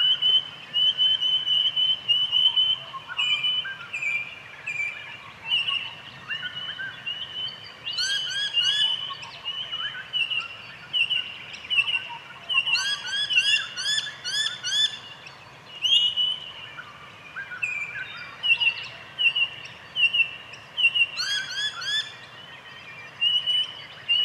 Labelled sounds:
Noisy Miner (Manorina melanocephala)
- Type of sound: dawn song